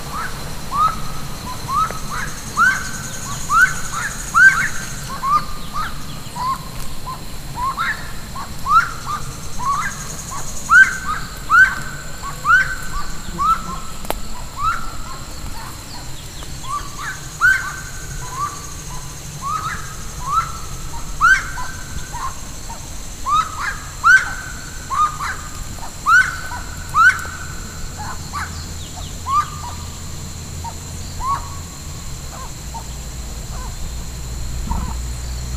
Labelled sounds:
Slaty-breasted Wood Rail (Aramides saracura)
- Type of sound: song
- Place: Reserva Biológica Municipal Poço D'Anta, Juiz de Fora, MG., Brazil
- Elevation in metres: 850
- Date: 2014-01-12 06:30